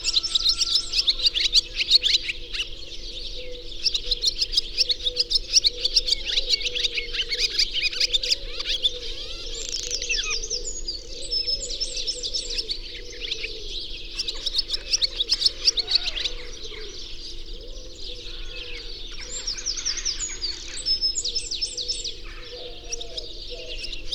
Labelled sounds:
Barn Swallow (Hirundo rustica)
- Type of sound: song